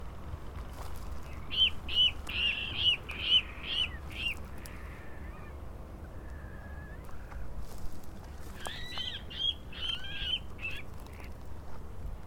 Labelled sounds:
Water Rail (Rallus aquaticus)
- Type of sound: call
- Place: Alt Camp (near El Pla de Santa Maria), Tarragona, Catalunya, Spain
- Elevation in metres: 320
- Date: 2020-09-17 07:30